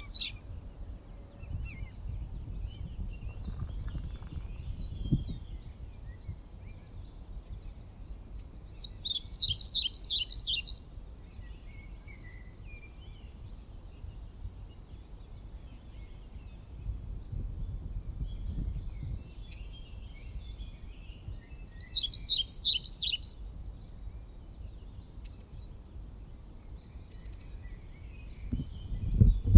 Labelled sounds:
European Pied Flycatcher (Ficedula hypoleuca)
- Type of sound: song